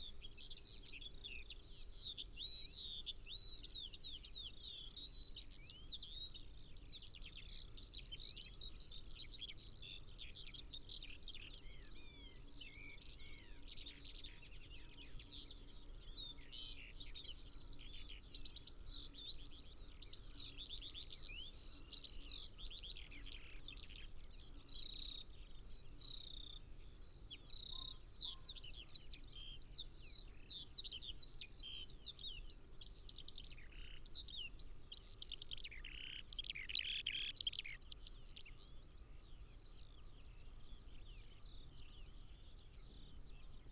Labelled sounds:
Eurasian Skylark (Alauda arvensis)
- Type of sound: song